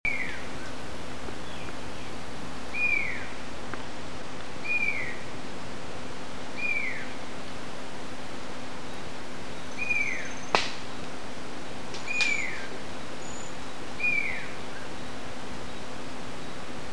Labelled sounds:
Dusky-tailed Flatbill (Ramphotrigon fuscicauda)
- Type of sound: call
- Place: Cristalino Jungle Lodge, MT, Brazil
- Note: call given after playback. Bamboo habitat, Rochas Trail